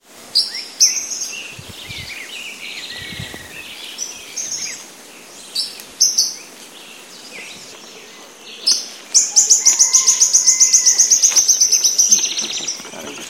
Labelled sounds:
Yellow-lored Tody-Flycatcher (Todirostrum poliocephalum)
- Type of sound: alarm call
- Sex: male
- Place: Sertão de Mongaguá, Mongaguá, São Paulo State, Brazil
- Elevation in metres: 30
- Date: 2014-10-30 10:00
- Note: bird call after playback. in cacau plantation